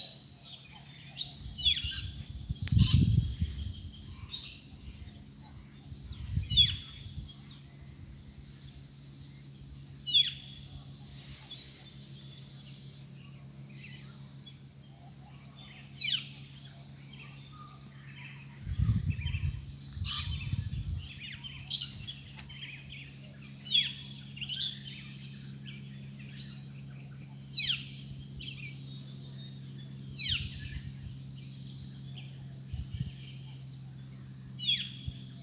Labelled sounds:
Australasian Figbird (Sphecotheres vieilloti)
- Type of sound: song